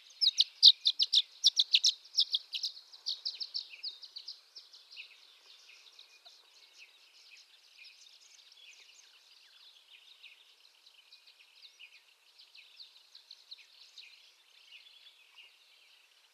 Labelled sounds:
Violet-green Swallow (Tachycineta thalassina)
- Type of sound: dawn song